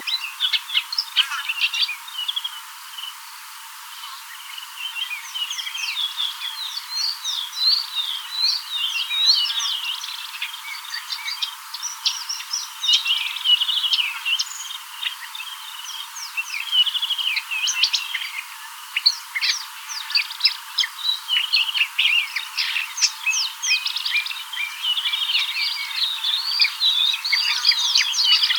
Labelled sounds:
Marsh Warbler (Acrocephalus palustris)
- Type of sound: song
- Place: City of Matlosana (near Klerksdorp), Southern DC, North West, South Africa
- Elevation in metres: 1300
- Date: 2021-01-03 16:30